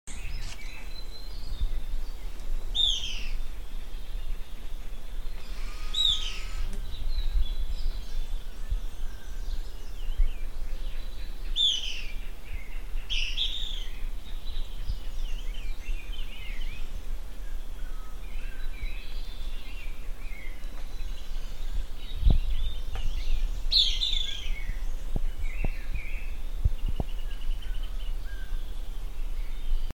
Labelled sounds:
Grey-breasted Flycatcher (Lathrotriccus griseipectus)
- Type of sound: call
- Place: Quebrada Shambo, Zona Reservada Laquipampa, Ferrenafe, Lambayeque, Peru
- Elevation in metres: 1450
- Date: 2006-02-17 8:11
- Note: most probably this species, bird seen